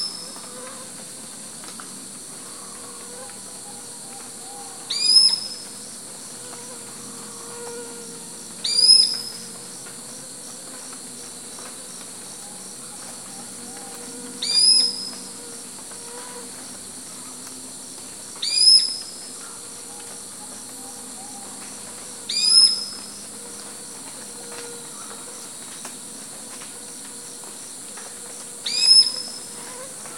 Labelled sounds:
Semiplumbeous Hawk (Leucopternis semiplumbeus)
- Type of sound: call